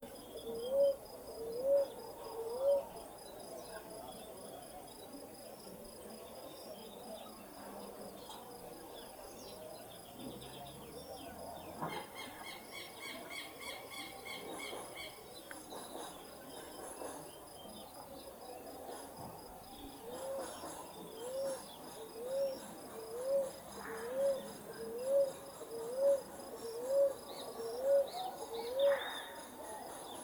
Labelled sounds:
Ruddy Ground Dove (Columbina talpacoti)
- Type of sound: song
- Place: Doutor Pedrinho, Santa Catarina, Brazil
- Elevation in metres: 550
- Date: 2013-04-07 08:46